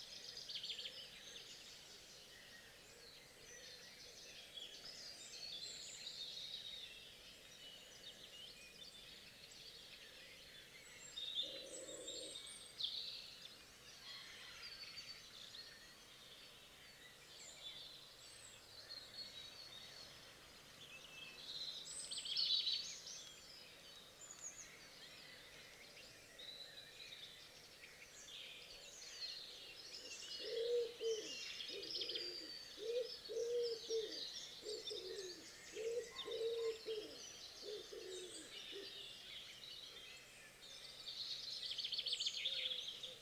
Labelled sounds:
Common Wood Pigeon (Columba palumbus)